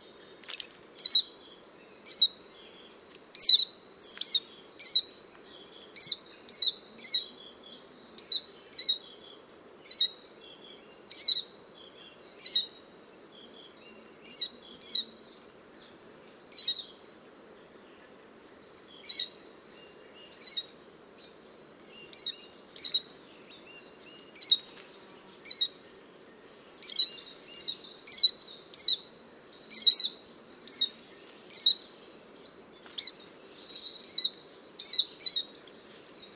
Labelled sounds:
Green-backed White-eye (Zosterops xanthochroa)
- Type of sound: call